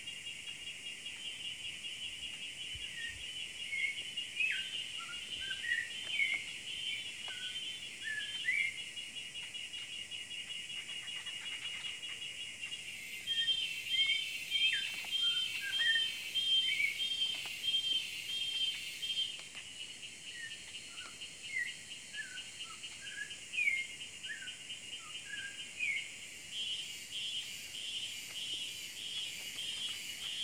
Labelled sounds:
Sooty Ant Tanager (Habia gutturalis)